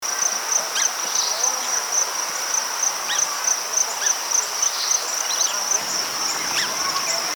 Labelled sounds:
Vincent's Bunting (Emberiza vincenti)
- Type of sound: call
- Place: Chongoni Hill, nr Dedza, Central Region, Malawi
- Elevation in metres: 1700
- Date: 2015-12-11 15:31
- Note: A pair feeding in open ground and on smaller rocks as well as the rock face - giving the occasional very quiet calls. At the edge of Miombo woodland near the summit of the (very) steep hill